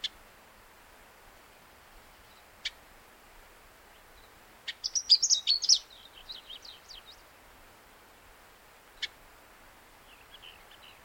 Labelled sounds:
Plain Leaf Warbler (Phylloscopus neglectus)
- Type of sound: call, song
- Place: Khatmat Milalah, Oman
- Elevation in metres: 0
- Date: 2013-01-29 07:30